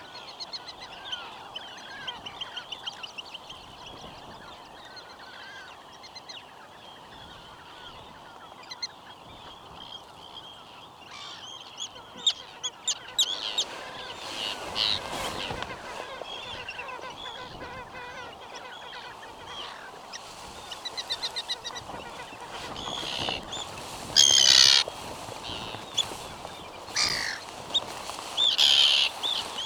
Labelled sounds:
Horned Grebe (Podiceps auritus)
- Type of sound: song